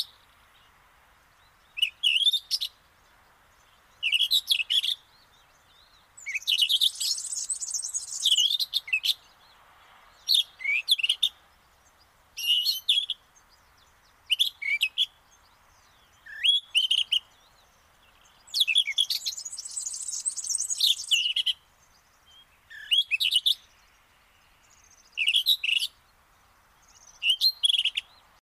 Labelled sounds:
Rufous-tailed Scrub Robin (Cercotrichas galactotes)
- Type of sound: song